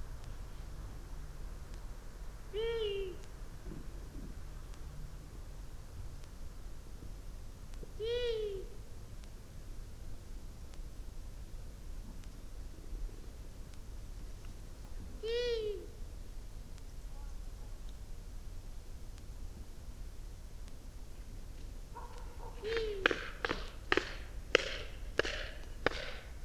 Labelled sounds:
Long-eared Owl (Asio otus)
- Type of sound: call